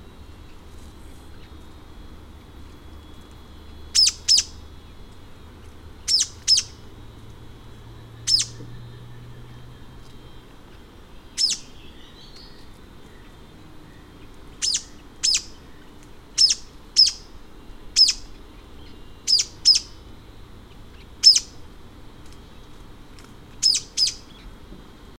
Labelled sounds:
Rufous-tailed Antbird (Drymophila genei)
- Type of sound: call